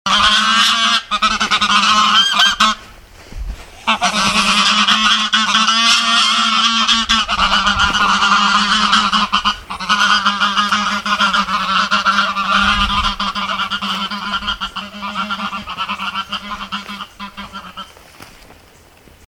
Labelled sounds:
Greylag Goose (Anser anser)
- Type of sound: song
- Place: Rogitama (Reserva Principe de Arcabuco), Colombia
- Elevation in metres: 2300
- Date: 2011-12-11 08:00